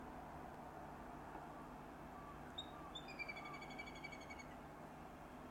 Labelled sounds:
Little Grebe (Tachybaptus ruficollis)
- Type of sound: nocturnal flight call
- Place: Jarrow, County Durham, Great Britain, United Kingdom
- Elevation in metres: 30
- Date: 2022-07-16 00:56